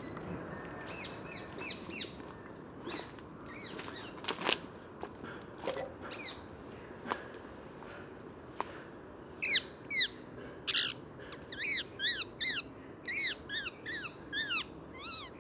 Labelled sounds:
Rose-ringed Parakeet (Psittacula krameri)
- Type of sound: song